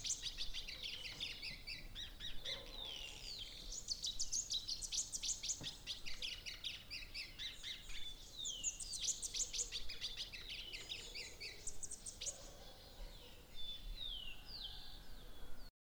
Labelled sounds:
Bright-rumped Yellow Finch (Sicalis uropigyalis)
- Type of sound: song